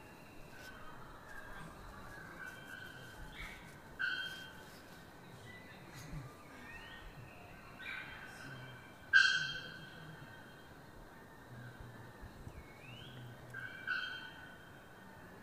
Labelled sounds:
Bare-throated Bellbird (Procnias nudicollis)
- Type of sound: song